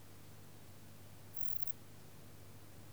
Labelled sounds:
Eastern Mountain Bush-cricket (Antaxius difformis)
- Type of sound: calling song
- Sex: male
- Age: adult
- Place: Trentino, Mt. Pasubio, Italy
- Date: 1989-09-07
- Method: studio recording
- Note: Filename: atdi8908_250.wav; tape no.: R89-4; freisitzend; Mikroentfernung 10 cm